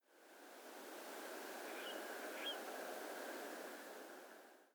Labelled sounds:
Water Rail (Rallus aquaticus)
- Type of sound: flight call, nocturnal flight call
- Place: Tychy Hetmańska (near Tychy), Tychy, śląskie, Poland
- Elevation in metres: 260
- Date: 2020-03-21 22:44
- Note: Like XC478871. Nocturnal recording in the city, high pass filter 300 Hz 48 dB, ZOOM H1n